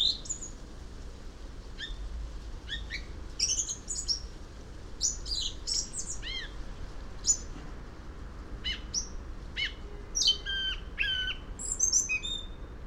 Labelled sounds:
Song Thrush (Turdus philomelos)
- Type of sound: song